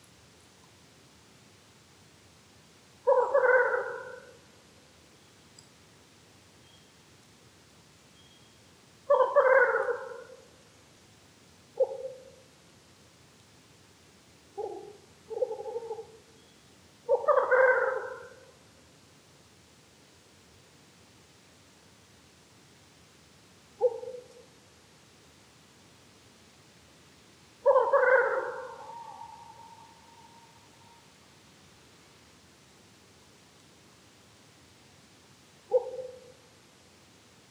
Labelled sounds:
Black Grouse (Lyrurus tetrix)
- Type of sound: song